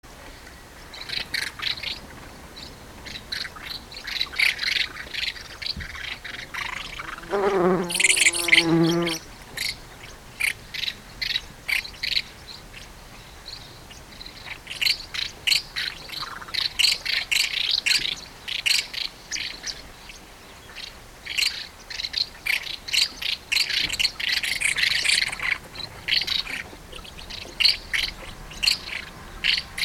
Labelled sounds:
Common House Martin (Delichon urbicum)
- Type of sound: alarm call, call, flight call
- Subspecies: lagopodum
- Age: adult, juvenile
- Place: Khonuu, Momskiy Natsional'nyy Ulus, Respublika Sakha (Yakutiya), Russian Federation
- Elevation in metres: 200
- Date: 2021-07-23 08:00